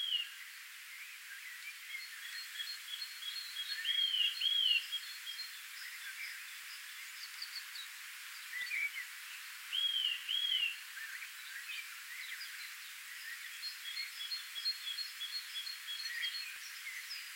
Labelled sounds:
Eurasian Nuthatch (Sitta europaea)
- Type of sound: song